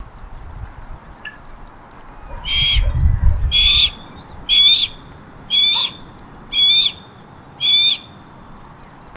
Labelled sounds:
Harris's Hawk (Parabuteo unicinctus)
- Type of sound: begging call
- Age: juvenile
- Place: Tucson, Pima County, Arizona, United States
- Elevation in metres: 750
- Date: 2022-11-05 09:30
- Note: Trimmed and normalized with Ocenaudio. Immature (by plumage) calling from the top of a light pole along a broad, dry wash. Adult was on the other side of the wash